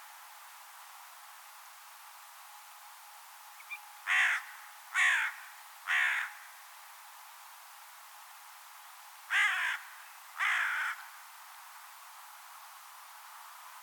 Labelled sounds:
Carrion Crow (Corvus corone)
- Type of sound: call